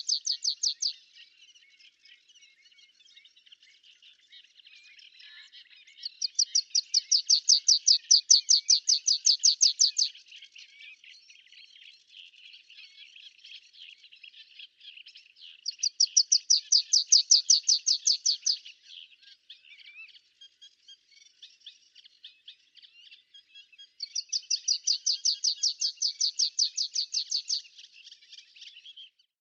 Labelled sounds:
Meadow Pipit (Anthus pratensis)